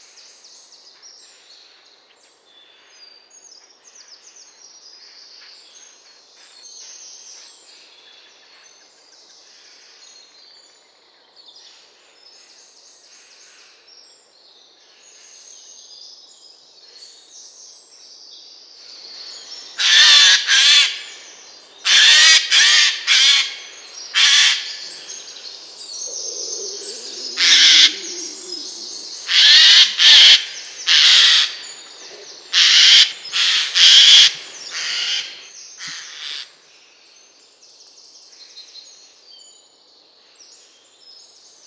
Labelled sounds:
Eurasian Jay (Garrulus glandarius)
- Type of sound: call